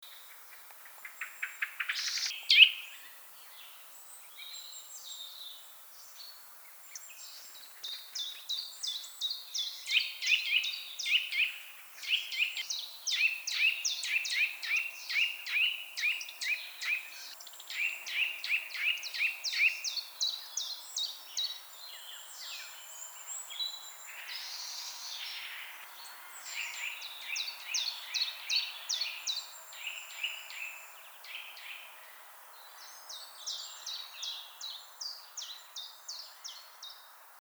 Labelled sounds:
Eurasian Nuthatch (Sitta europaea)
- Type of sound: call
- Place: Waldrand, Feldmark Nord, Hagenheim/Hofstetten, Landsberg am Lech, Oberbayern, Bayern, Germany
- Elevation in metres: 700
- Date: 2020-04-02 10:25